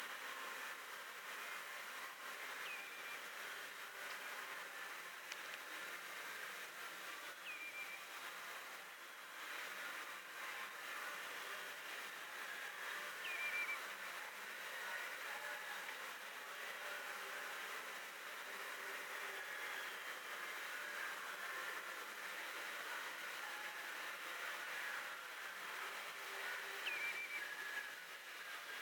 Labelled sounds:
Common Redshank (Tringa totanus)
- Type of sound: nocturnal flight call
- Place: Plaça Vila VNG - Catalunya, Spain
- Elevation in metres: 20
- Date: 2022-07-02 03:40